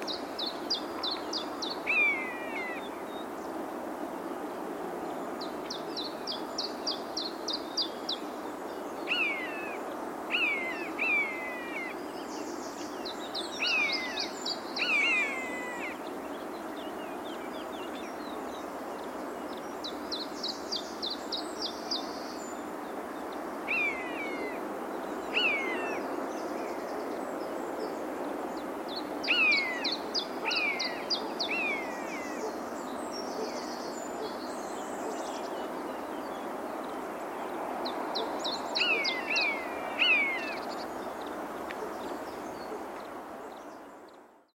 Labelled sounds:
Common Buzzard (Buteo buteo)
- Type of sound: call